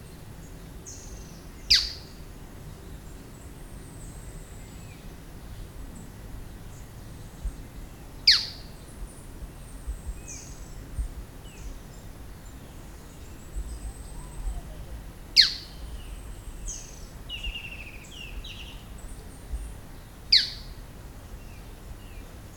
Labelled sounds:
Ash-colored Tapaculo (Myornis senilis)
- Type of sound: call